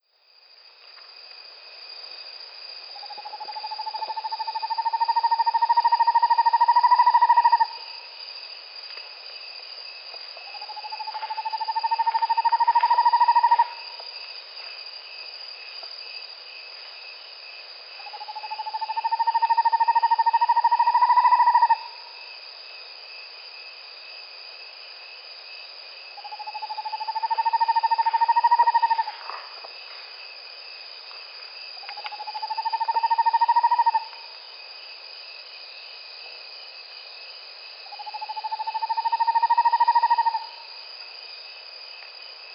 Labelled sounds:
Buff-fronted Owl (Aegolius harrisii)
- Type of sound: song
- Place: Calilegua NP, Jujuy, Argentina
- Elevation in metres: 1600
- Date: 2017-11-16 21:40